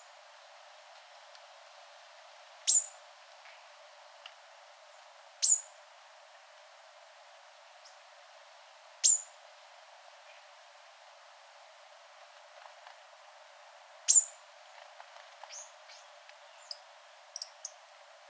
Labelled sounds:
White-rimmed Warbler (Myiothlypis leucoblephara)
- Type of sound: call